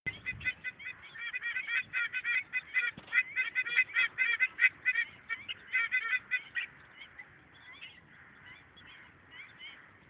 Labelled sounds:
White-bellied Sea Eagle (Haliaeetus leucogaster)
- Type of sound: call
- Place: Tiswadi (near Corlim), North Goa, Goa, India
- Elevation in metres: 7
- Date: 2013-02-04 11:28
- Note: Two adult birds were circling above the fields calling